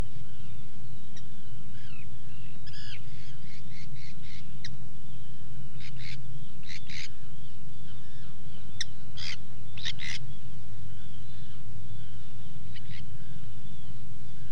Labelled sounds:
Common Tern (Sterna hirundo)
- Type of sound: flight call
- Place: Carne, Wexford, County Wexford, Ireland
- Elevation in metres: 0
- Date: 2022-07-21 07:30